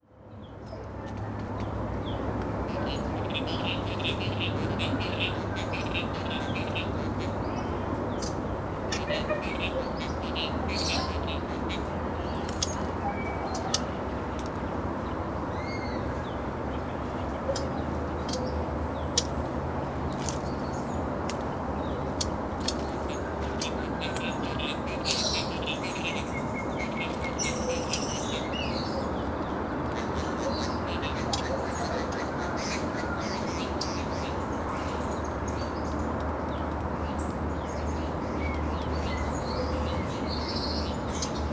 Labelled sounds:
Masked Tityra (Tityra semifasciata)
- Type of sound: song
- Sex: female, male
- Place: Santuario Bosque de Niebla, Mexico
- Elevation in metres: 1400
- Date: 2017-03-21 10:30